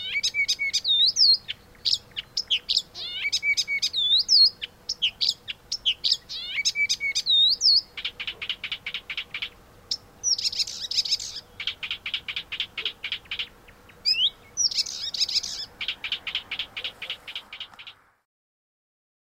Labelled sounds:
Blyth's Reed Warbler (Acrocephalus dumetorum)
- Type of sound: song